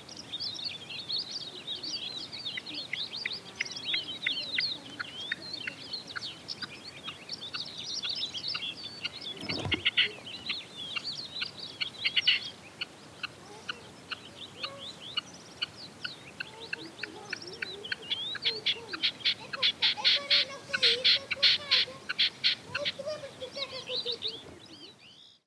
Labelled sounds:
Red-legged Partridge (Alectoris rufa)
- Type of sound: song